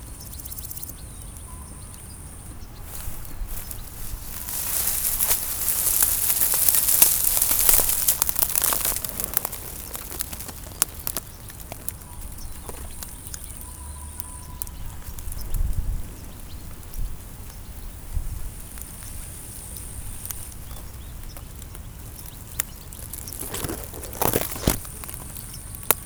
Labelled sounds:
Chrysochraon dispar
- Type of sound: calling song